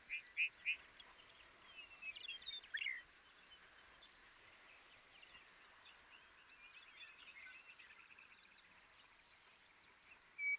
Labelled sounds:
Lark Bunting (Calamospiza melanocorys)
- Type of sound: song